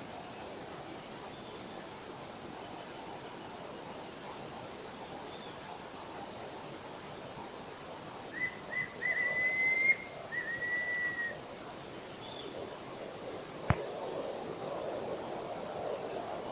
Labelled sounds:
Western Striolated Puffbird (Nystalus obamai)
- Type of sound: song